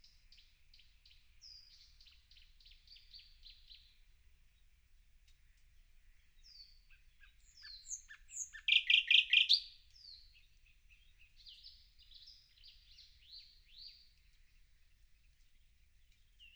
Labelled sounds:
Common Nightingale (Luscinia megarhynchos)
- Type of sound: song